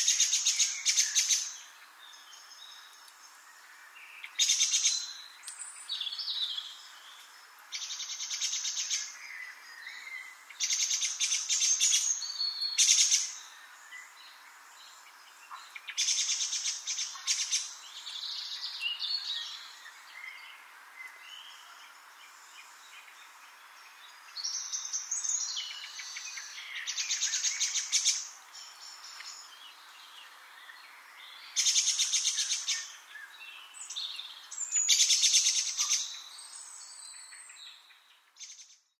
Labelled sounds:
Song Thrush (Turdus philomelos)